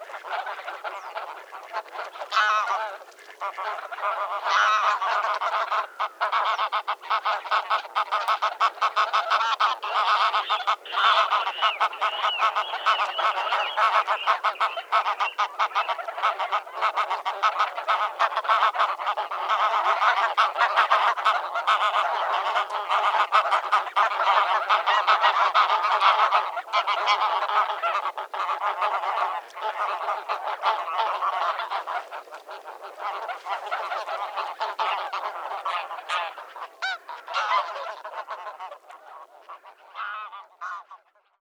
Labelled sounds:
Greylag Goose (Anser anser)